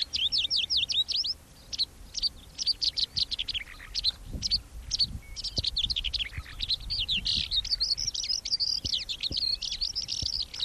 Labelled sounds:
Calandra Lark (Melanocorypha calandra)
- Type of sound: song